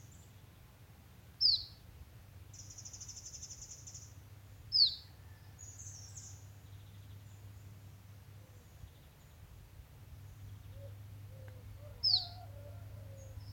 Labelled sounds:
Iberian Chiffchaff (Phylloscopus ibericus)
- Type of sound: call
- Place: Batalha, Batalha, Leiria, Portugal
- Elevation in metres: 60
- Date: 2020-08-06 07:30